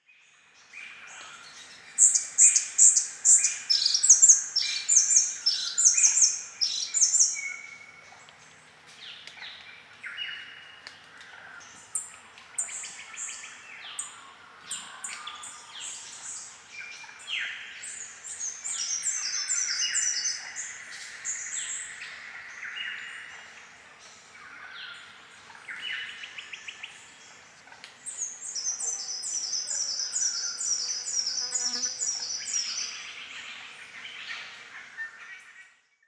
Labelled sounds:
Large-billed Scrubwren (Sericornis magnirostra)
- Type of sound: song
- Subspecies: magnirostra
- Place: Rocky Creek Dam, Dunoon, New South Wales, Australia
- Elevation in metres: 190
- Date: 2015-10-17 08:00